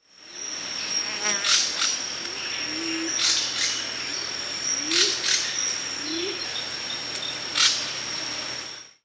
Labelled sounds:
Spectacled Monarch (Symposiachrus trivirgatus)
- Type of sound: call
- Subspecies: melanorrhous
- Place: Daintree National Park (near Kimberley), Queensland, Australia
- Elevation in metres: 160
- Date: 2013-11-02 08:00
- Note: Grating calls